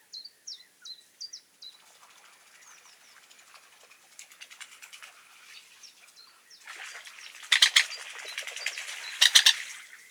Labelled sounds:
Common Moorhen (Gallinula chloropus)
- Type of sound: call
- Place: Bernissart, Hainaut, Wallonie, Belgium
- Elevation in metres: 20
- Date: 2020-03-24 08:00